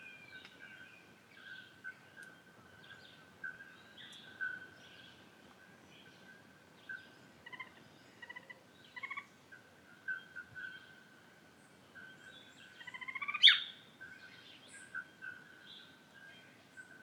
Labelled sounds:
Greyish Mourner (Rhytipterna simplex)
- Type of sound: song